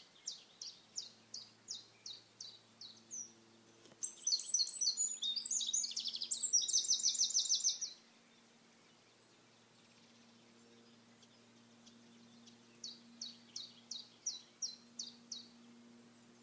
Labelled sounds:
Common Chiffchaff (Phylloscopus collybita)
- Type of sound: song